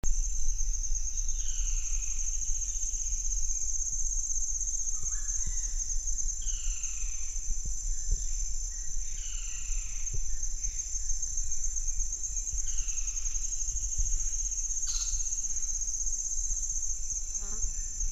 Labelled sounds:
Olive-backed Foliage-gleaner (Automolus infuscatus)
- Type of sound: song
- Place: Presidente Figueiredo, Amazonas, Brazil
- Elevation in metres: 40
- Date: 2010-09-30 10:00